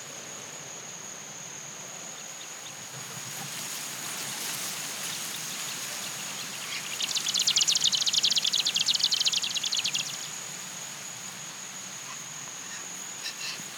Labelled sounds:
Marsh Grassbird (Helopsaltes pryeri)